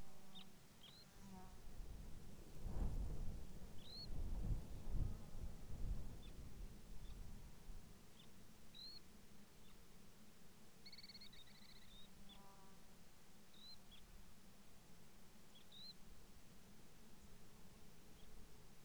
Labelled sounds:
Least Sandpiper (Calidris minutilla)
- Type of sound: call
- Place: Mount Lorne, Yukon, Canada
- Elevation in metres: 1700
- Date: 2021-07-04 08:45